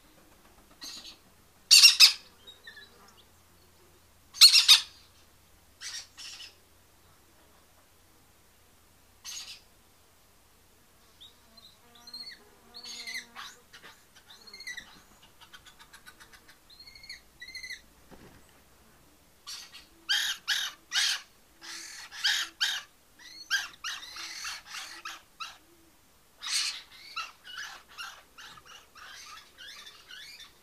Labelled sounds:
Lesser Kestrel (Falco naumanni)